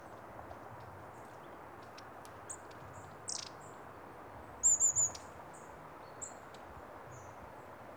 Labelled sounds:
Long-tailed Tit (Aegithalos caudatus)
- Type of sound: call
- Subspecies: europaeus
- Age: adult
- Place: Park am Weidengrund (near Berlin), Berlin, Germany
- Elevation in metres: 60
- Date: 2022-10-30 15:30